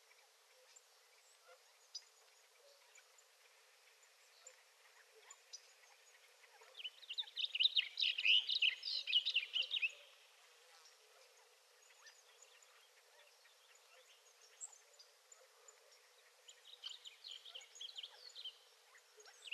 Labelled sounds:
Blue Grosbeak (Passerina caerulea)
- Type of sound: song